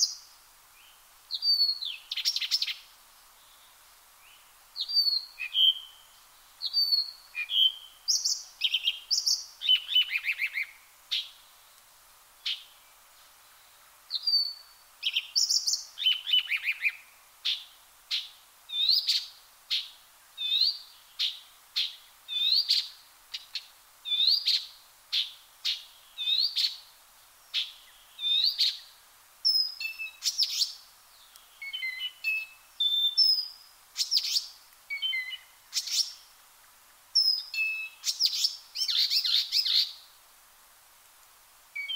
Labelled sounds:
Blyth's Reed Warbler (Acrocephalus dumetorum)